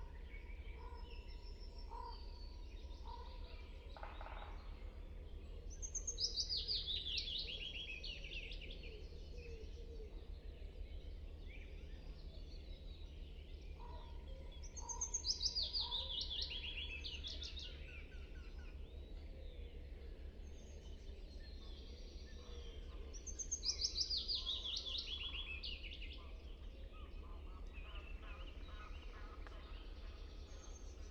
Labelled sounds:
Willow Warbler (Phylloscopus trochilus)
- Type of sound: song